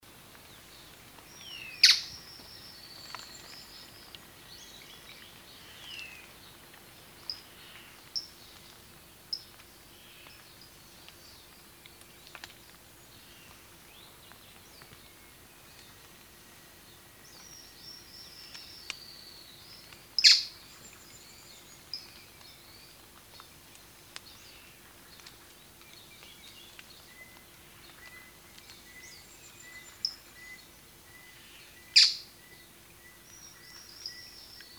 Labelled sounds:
Flammulated Treehunter (Thripadectes flammulatus)
- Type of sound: call
- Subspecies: flammulatus
- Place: Zamora-Chinchipe: camp on Ventanilla-Christopher Parson trail, Reserva Tapichalaca, Ecuador
- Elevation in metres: 2650
- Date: 2005-09-09 06:00